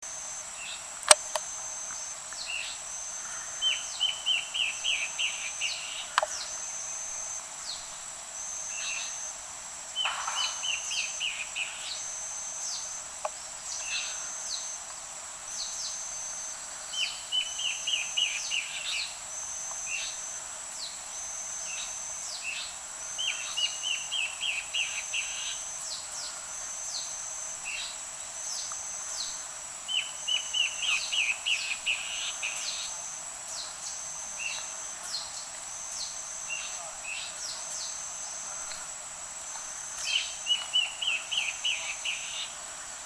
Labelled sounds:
Yellow-breasted Warbling Antbird (Hypocnemis subflava)
- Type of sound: song
- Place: Purus River, Boca do Acre, State of Amazonas, Brazil
- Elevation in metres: 150
- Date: 2016-05-18 06:00
- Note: FCF01703 - Fonoteca Casa da Floresta